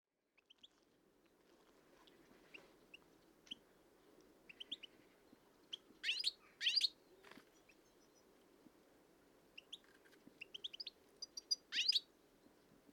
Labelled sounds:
European Goldfinch (Carduelis carduelis)
- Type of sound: call, song, subsong
- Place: Landsort, Nynäshamn Municipality, Stockholms län, Sweden
- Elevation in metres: 10
- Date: 2022-03-13 11:30